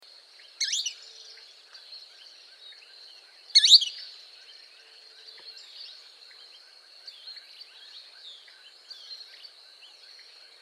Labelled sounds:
Thick-billed Kingbird (Tyrannus crassirostris)
- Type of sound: call
- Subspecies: pompalis
- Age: adult
- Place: Las Cabras, Álamos, Sonora, Mexico
- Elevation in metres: 300
- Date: 2019-07-24 05:23
- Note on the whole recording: zwoink and chi-kveer types of call (Pieplow)